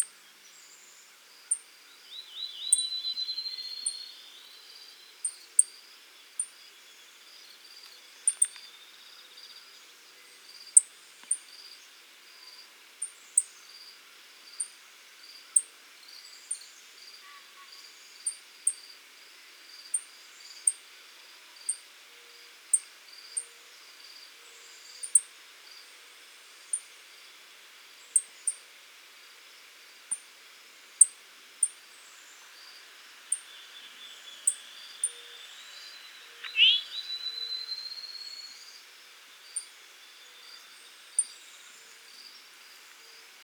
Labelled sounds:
Eastern Towhee (Pipilo erythrophthalmus)
- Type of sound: call